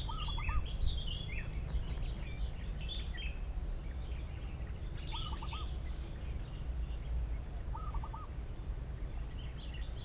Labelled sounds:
Zebra Dove (Geopelia striata)
- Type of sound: song